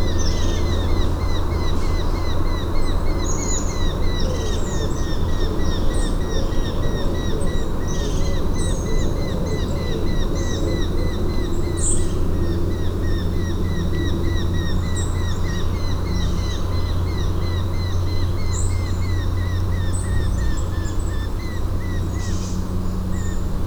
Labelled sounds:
Eurasian Hobby (Falco subbuteo)
- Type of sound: begging call